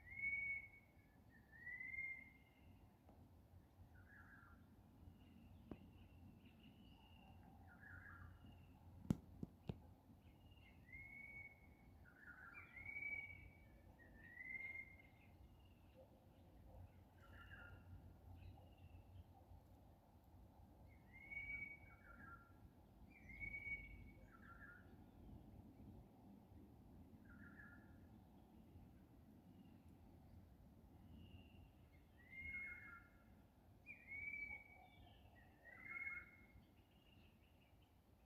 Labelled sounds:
Fan-tailed Cuckoo (Cacomantis flabelliformis)